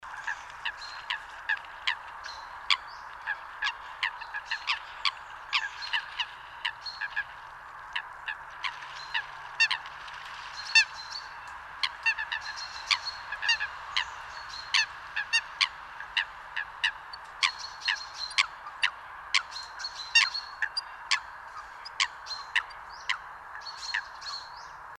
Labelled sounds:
Eurasian Coot (Fulica atra)
- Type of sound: call
- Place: Mammendorf See, Oberbayern, Bayern, Germany
- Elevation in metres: 550
- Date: 2017-10-19 09:00
- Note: Editing: High-pass filter, cutoff frequency 0.5kHz, some amplification. Equipment: Olympus WS-822 digital recorder with Wildtronics Mono amplified parabolic microphone